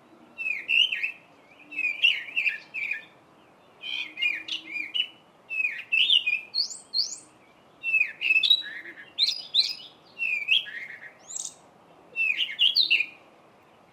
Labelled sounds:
Cape Robin-Chat (Cossypha caffra)
- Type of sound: song